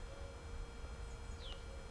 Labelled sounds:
Great Tit (Parus major)
- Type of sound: call
- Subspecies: major
- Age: adult
- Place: Gmina Kęty (near Kęty), Powiat oświęcimski, Małopolskie, Poland
- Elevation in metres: 280
- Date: 2022-01-19 15:00